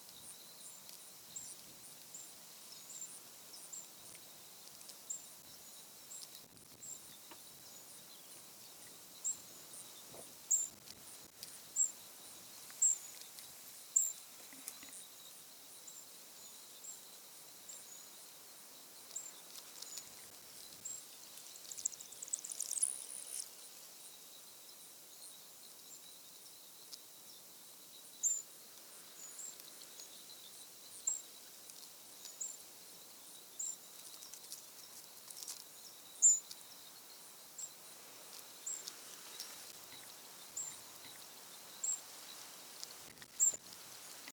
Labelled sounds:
Yellow Bishop (Euplectes capensis)
- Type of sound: call